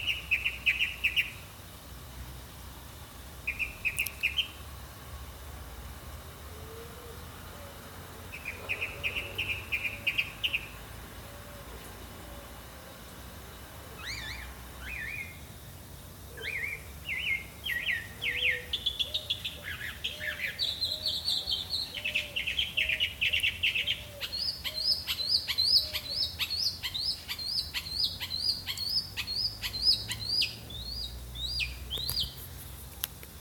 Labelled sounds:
Chalk-browed Mockingbird (Mimus saturninus)
- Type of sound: song